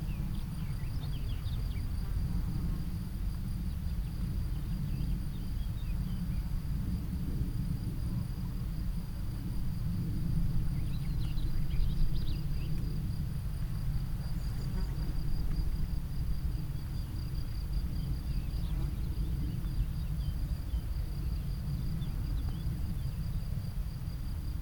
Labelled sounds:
Barred Warbler (Curruca nisoria)